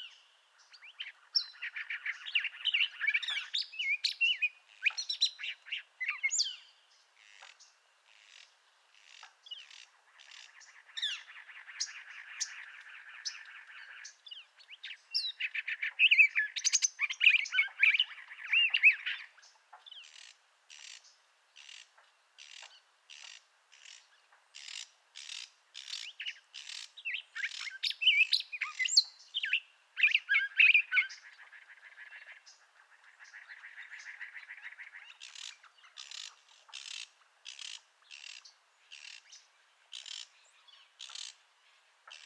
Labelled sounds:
Curve-billed Thrasher (Toxostoma curvirostre)
- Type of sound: song